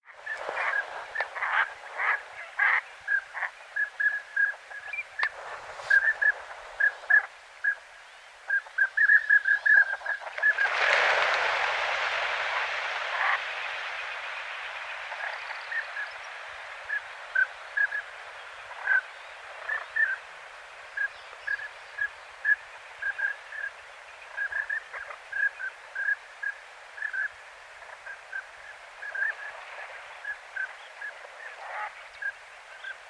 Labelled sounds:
Yellow-billed Pintail (Anas georgica)
- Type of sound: call
- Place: Junin Lake, Junín, Peru
- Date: 2008-08-01 07:45
- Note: ID certainty 100%. (Archiv. tape 535 side A track 57 seq. A)